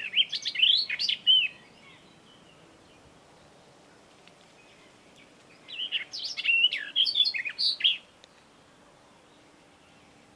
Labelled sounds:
Barred Warbler (Curruca nisoria)
- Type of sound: song